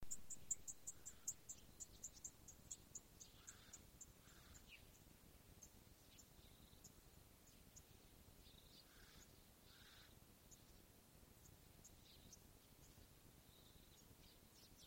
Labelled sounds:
Northern Red Bishop (Euplectes franciscanus)
- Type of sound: song
- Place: Lake Chelekleka, Ethiopia
- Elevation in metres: 1900
- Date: 2013-08-06 17:30